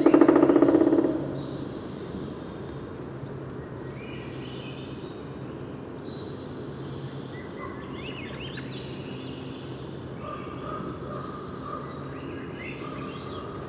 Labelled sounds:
Pileated Woodpecker (Dryocopus pileatus)
- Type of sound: drumming